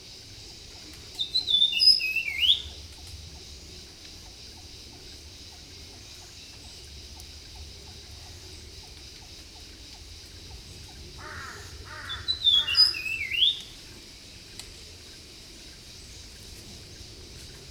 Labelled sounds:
Mountain Fulvetta (Alcippe peracensis)
- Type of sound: song